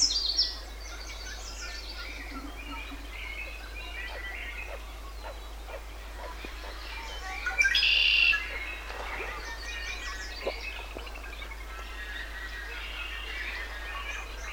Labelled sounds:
Red-winged Blackbird (Agelaius phoeniceus)
- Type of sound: song